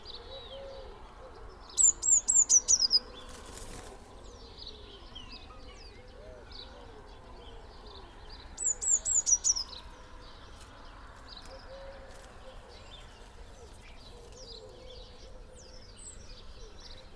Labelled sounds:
Eurasian Blue Tit (Cyanistes caeruleus)
- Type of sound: call
- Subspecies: obscurus
- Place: Ryedale District (near Helperthorpe), North Yorkshire, England, United Kingdom
- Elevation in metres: 06
- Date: 2019-03-09 07:22
- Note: Blue tit call ... not filtered ... lavalier mics clipped to hedge ... background noise